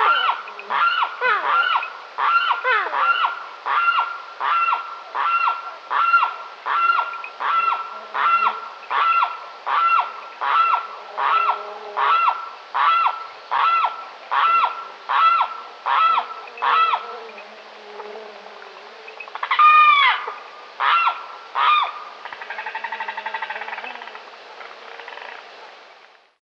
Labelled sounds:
Limpkin (Aramus guarauna)
- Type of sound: song